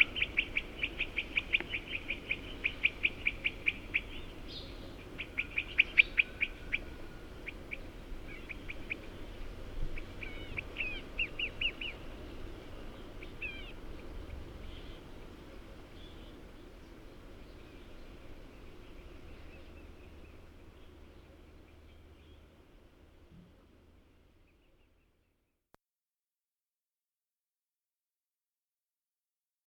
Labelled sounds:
Eastern Rock Nuthatch (Sitta tephronota)
- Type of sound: song